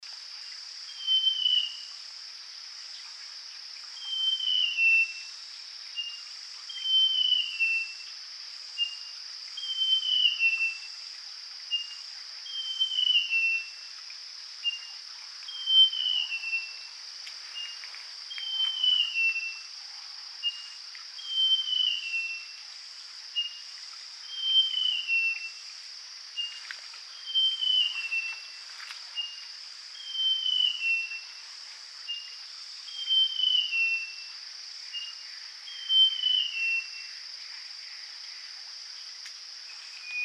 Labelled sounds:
Rusty Mouse-warbler (Origma murina)
- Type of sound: song
- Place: Tanah Rubu, Manokwari Regency, West Papua, Indonesia
- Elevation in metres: 1700
- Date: 2018-11-28 08:43